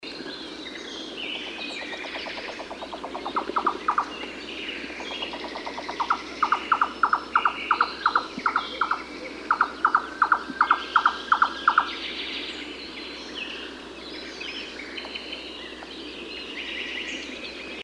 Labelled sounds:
Red-necked Nightjar (Caprimulgus ruficollis)
- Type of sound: song
- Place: El Segrià (near Alfés), Catalunya, Spain
- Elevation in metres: 240
- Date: 2018-06-02 21:30